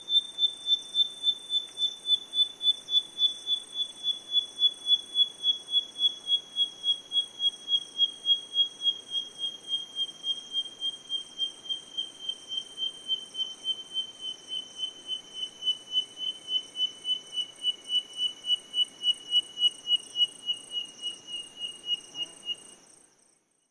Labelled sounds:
Olive-green Camaroptera (Camaroptera chloronota)
- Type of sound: song
- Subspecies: chloronota
- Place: Nyonié, Estuaire, Gabon
- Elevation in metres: 70
- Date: 2019-08-31 17:30